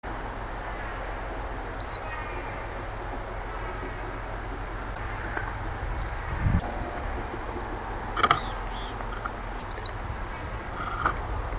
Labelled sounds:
Common Chiffchaff (Phylloscopus collybita)
- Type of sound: call
- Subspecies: tristis
- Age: juvenile
- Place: Khonuu, Momskiy Natsional'nyy Ulus, Respublika Sakha (Yakutiya), Russian Federation
- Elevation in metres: 200
- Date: 2021-07-22 10:30